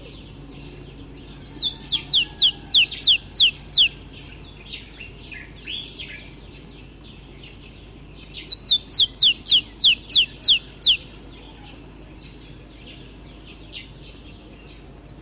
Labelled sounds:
Splendid Sunbird (Cinnyris coccinigastrus)
- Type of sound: song